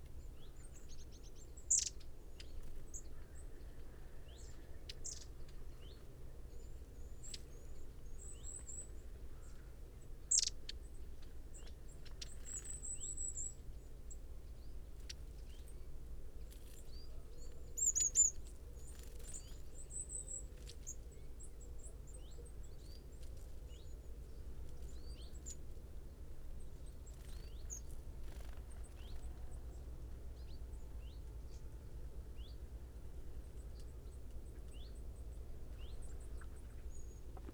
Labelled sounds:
Eurasian Treecreeper (Certhia familiaris)
- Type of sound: call